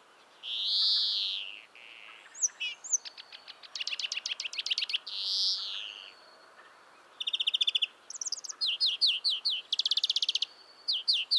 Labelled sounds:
European Greenfinch (Chloris chloris)
- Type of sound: song